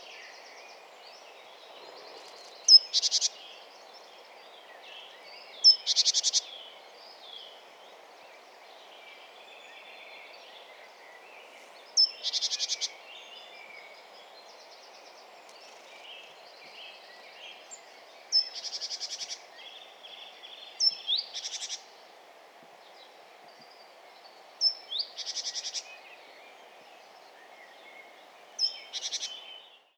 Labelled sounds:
Great Tit (Parus major)
- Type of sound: call